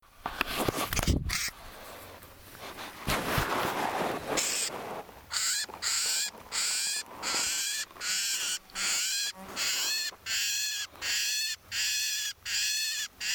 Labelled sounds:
Gurney's Sugarbird (Promerops gurneyi)
- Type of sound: alarm call
- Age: juvenile
- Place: Bifrost Mountain, Haenertsburg, Limpopo, South Africa
- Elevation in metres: 2000
- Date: 2020-03-10 10:00
- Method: field recording, in the hand
- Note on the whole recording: Bird in hand, juvenile bird